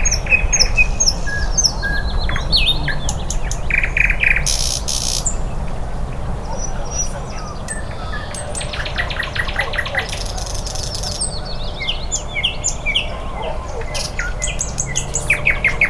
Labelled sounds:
Thrush Nightingale (Luscinia luscinia)
- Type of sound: song